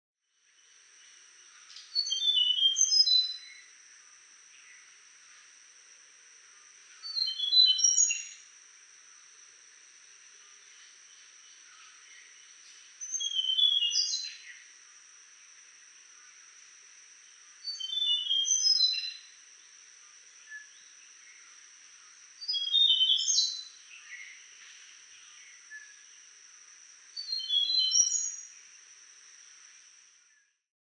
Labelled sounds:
Tickell's Blue Flycatcher (Cyornis tickelliae)
- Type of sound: song
- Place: Kitulgala village area, Sri Lanka
- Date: 2016-03-21 8:00